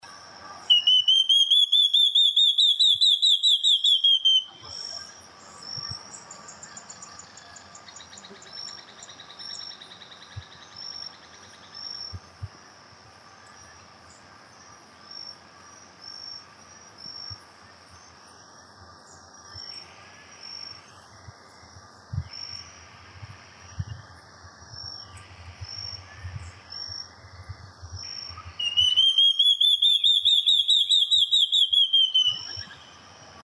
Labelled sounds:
Large-tailed Antshrike (Mackenziaena leachii)
- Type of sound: song
- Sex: male
- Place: Intervales State Park, São Paulo, Brazil
- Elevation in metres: 850
- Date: 2011-02-10 10:00